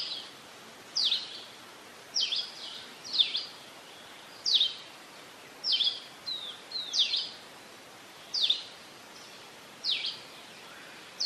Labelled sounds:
Chivi Vireo (Vireo chivi)
- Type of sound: song